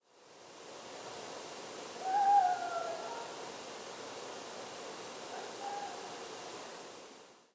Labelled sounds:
Tawny Owl (Strix aluco)
- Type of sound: call
- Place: Amsterdam, Netherlands
- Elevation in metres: 0
- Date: 2017-03-01 18:30